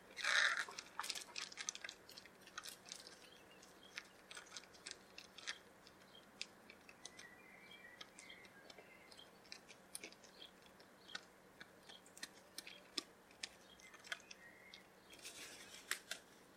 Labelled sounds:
Hooded Crow (Corvus cornix)
- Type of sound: begging call, call, subsong
- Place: Berlin-Kreuzberg, Germany
- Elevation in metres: 40
- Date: 2022-06-22 08:00